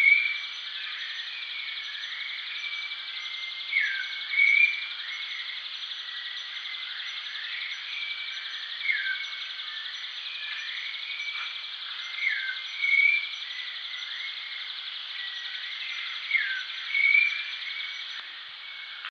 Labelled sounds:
White-chested Alethe (Chamaetylas fuelleborni)
- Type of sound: song